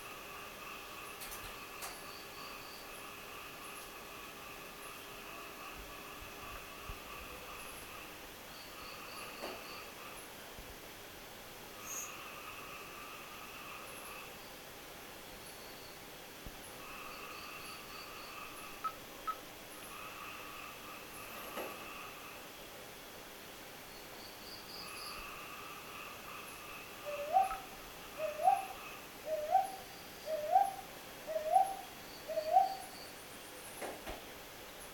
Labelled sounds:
Brown Hawk-Owl (Ninox scutulata)
- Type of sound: call